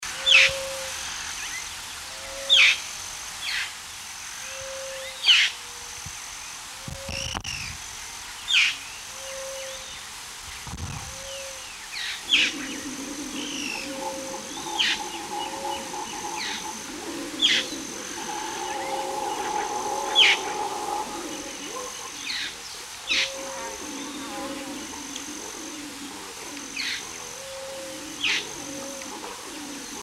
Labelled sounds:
Violaceous Jay (Cyanocorax violaceus)
- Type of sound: call
- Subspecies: violaceus
- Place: Colombia Finca La Pradera, Parroquia Remolinos, Municipio Puerto Lopez, Meta, Colombia
- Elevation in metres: 400
- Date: 2000-04-17